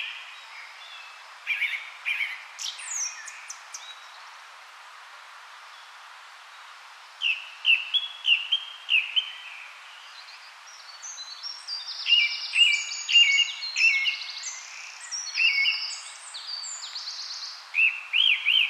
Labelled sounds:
Song Thrush (Turdus philomelos)
- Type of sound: song